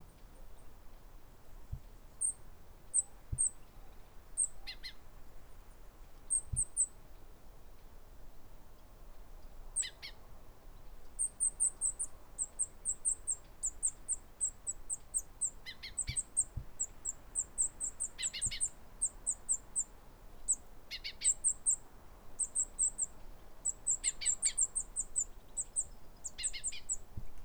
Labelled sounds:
Goldcrest (Regulus regulus)
- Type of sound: call
- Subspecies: inermis
- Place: Caldeira de Guilherme Moniz, Angra do Heroísmo, Azores, Portugal
- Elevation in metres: 480
- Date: 2022-10-27 18:16